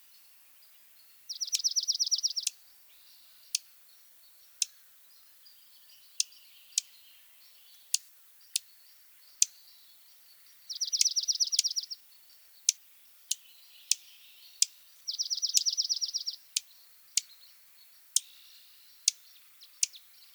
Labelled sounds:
Dark-eyed Junco (Junco hyemalis)